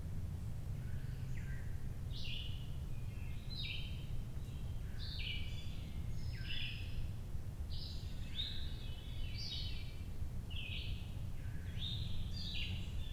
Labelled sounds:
Veery (Catharus fuscescens)